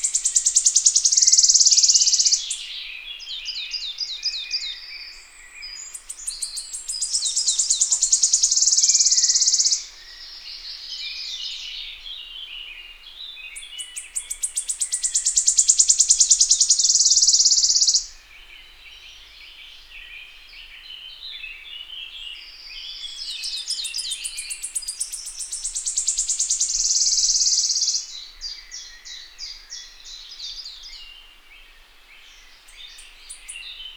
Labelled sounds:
Wood Warbler (Phylloscopus sibilatrix)
- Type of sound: song